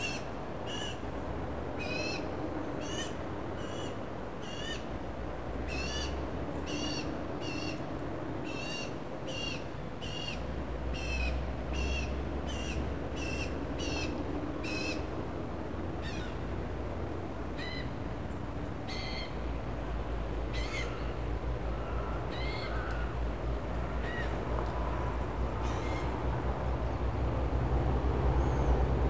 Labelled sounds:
Grey Catbird (Dumetella carolinensis)
- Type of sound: call